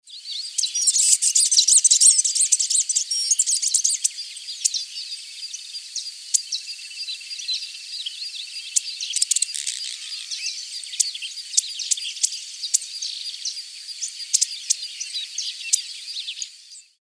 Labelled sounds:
Cinereous Warbling Finch (Microspingus cinereus)
- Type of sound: song
- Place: Paraje Ecilda Paulier, San Jose, Uruguay
- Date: 2004-01-20